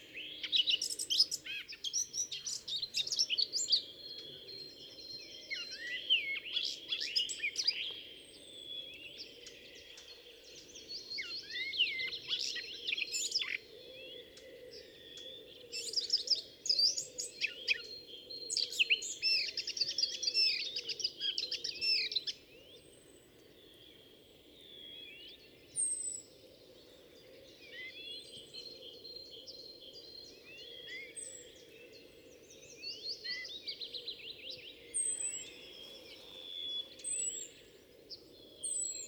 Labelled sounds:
Eurasian Blackcap (Sylvia atricapilla)